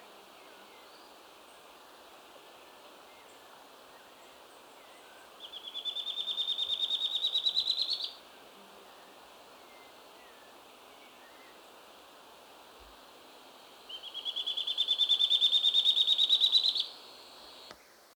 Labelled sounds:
Rufous Gnateater (Conopophaga lineata)
- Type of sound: song